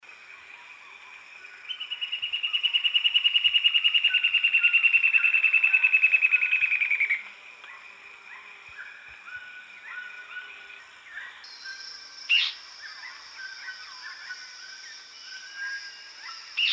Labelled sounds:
White-browed Antbird (Myrmoborus leucophrys)
- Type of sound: call, song
- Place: Parque Estadual Chandless, Santa Rosa do Purus, Acre, Brazil
- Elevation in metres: 260
- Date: 2008-08-03 7:30